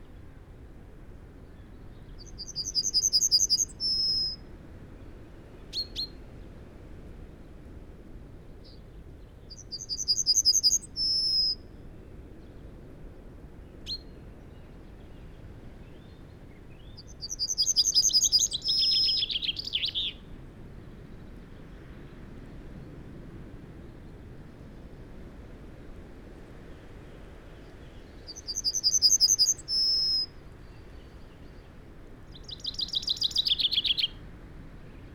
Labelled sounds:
Yellowhammer (Emberiza citrinella)
- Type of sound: song